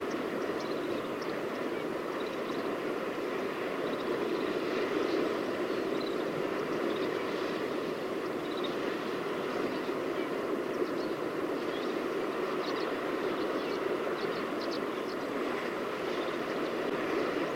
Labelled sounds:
Snow Bunting (Plectrophenax nivalis)
- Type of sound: call
- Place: Landsort, Sweden
- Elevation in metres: 75
- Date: 2012-10-22 10:24
- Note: High overhead, migrating bird